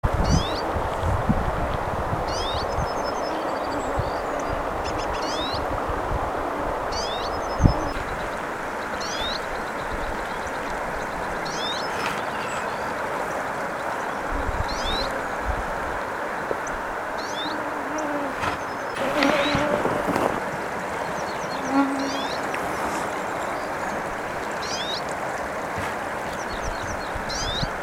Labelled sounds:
Common Redpoll (Acanthis flammea)
- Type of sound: call
- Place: Momskiy Natsional'nyy Ulus, Sakha Republic, Russian Federation
- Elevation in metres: 900
- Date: 2021-06-24 06:00